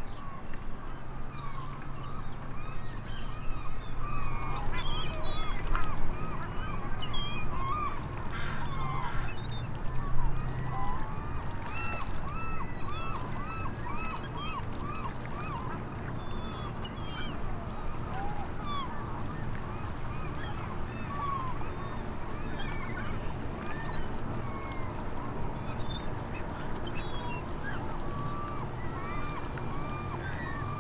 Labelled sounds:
Glaucous-winged Gull (Larus glaucescens)
- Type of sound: call